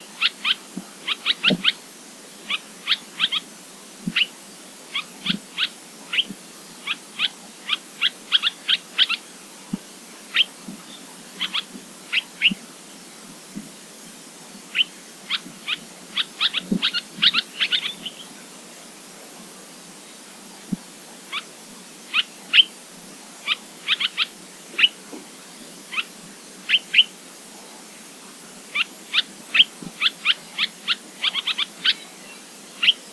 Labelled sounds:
Dark-capped Bulbul (Pycnonotus tricolor)
- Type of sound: call
- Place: Sodwana Bay Forest, South Africa
- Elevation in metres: 10
- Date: 2014-05-02 09:00